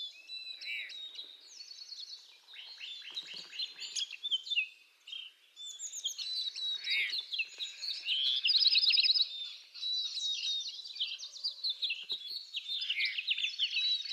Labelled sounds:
Northern Beardless Tyrannulet (Camptostoma imberbe)
- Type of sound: dawn song